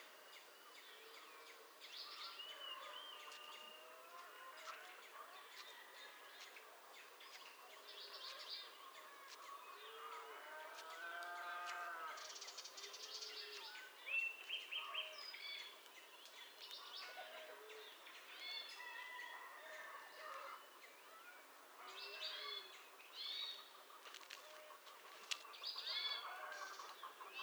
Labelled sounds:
Hermit Thrush (Catharus guttatus)
- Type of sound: call